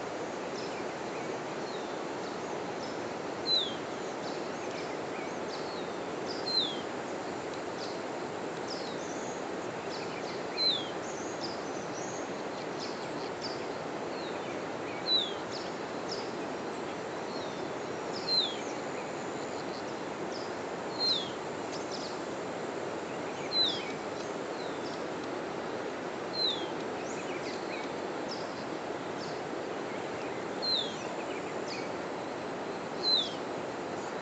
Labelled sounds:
Golden-faced Tyrannulet (Zimmerius chrysops)
- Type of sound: call